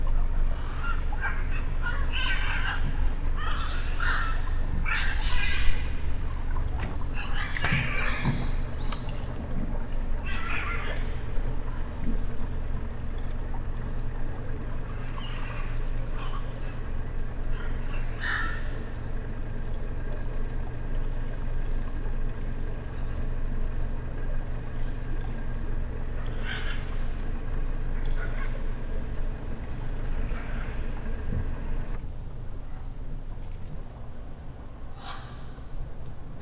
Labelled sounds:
Scarlet Macaw (Ara macao)
- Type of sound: song
- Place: Coiba Island, Coiba National Park, Veraguas, Panama
- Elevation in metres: 10
- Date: 2018-08-25 13:52